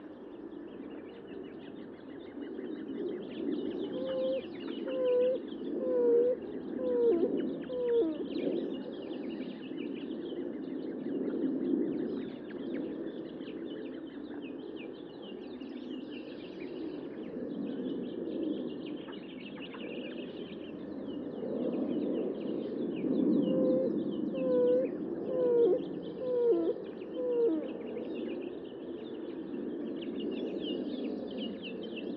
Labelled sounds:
Lesser Roadrunner (Geococcyx velox)
- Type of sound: song
- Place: San Pablo Etla, San Pablo Etla, Oaxaca, Mexico
- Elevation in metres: 1700
- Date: 2021-05-11 07:00